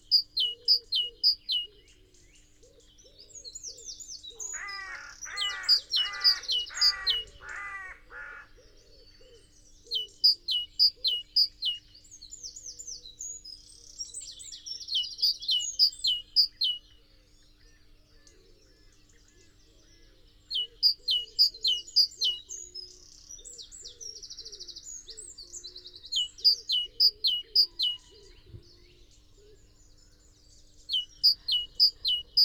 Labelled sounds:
Great Tit (Parus major)